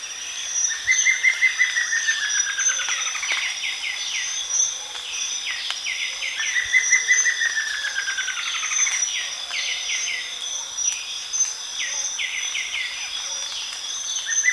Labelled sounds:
Plain Antvireo (Dysithamnus mentalis)
- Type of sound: song